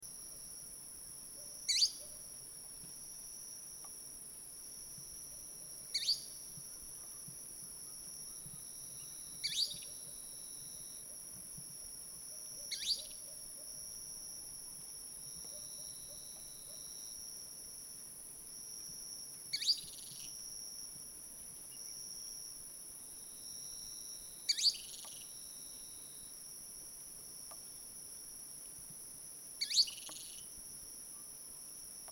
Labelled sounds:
Thick-billed Kingbird (Tyrannus crassirostris)
- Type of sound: song
- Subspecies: crassirostris
- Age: adult
- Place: Rancho Tierra Colorada, Mexico
- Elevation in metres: 800
- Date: 2021-09-20 18:00